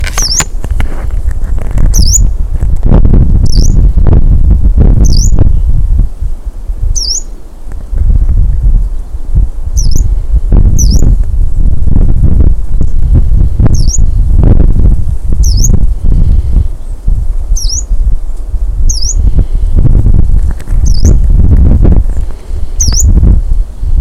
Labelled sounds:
Yellow-browed Warbler (Phylloscopus inornatus)
- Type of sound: call
- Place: Arrondissement de Brest (near Ushant), Finistere, Brittany, France
- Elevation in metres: 30
- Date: 2022-10-13 12:30